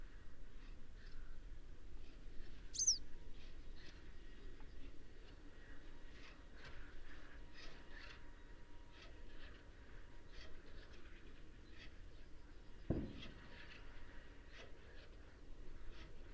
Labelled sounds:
Western Yellow Wagtail (Motacilla flava)
- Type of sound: call, flight call
- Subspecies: flavissima
- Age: adult
- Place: Ryedale District (near West Lutton), North Yorkshire, England, United Kingdom
- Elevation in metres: 110
- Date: 2020-07-25 06:45